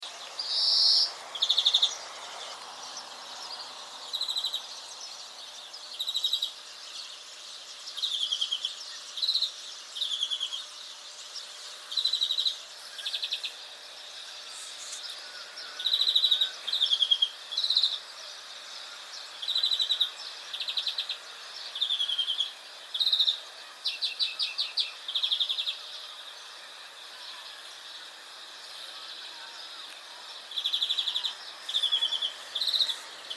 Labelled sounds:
European Greenfinch (Chloris chloris)
- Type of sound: call, song
- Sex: male
- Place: Estuário do Âncora, Caminha, Viana do Castelo, Portugal
- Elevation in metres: 0
- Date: 2022-07-17 06:29